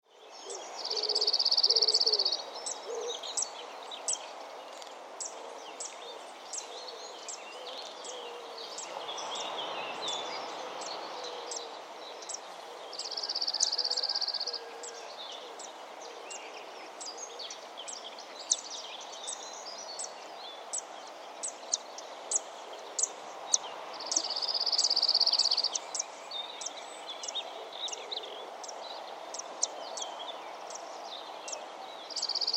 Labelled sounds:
Cirl Bunting (Emberiza cirlus)
- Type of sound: song
- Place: A Aguieira, Porto do Son, Galicia, Spain
- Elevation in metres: 0
- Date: 2022-03-28 18:00